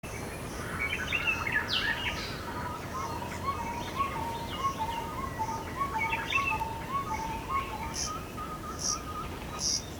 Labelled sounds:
Black-collared Barbet (Lybius torquatus)
- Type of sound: call, song
- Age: adult
- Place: Dududu (near Emahlathini), Ugu District Municipality, KwaZulu-Natal, South Africa
- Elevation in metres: 240
- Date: 2023-12-21 09:00